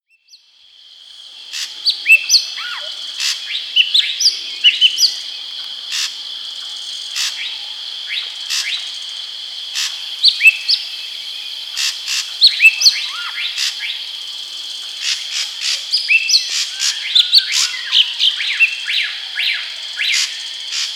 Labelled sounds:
Ashy Drongo (Dicrurus leucophaeus)
- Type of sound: song
- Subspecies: bondi
- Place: Thikhong Substation, Thung Yai Naresuan Wildlife Sanctuary, Thailand
- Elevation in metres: 800
- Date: 2017-04-17 06:00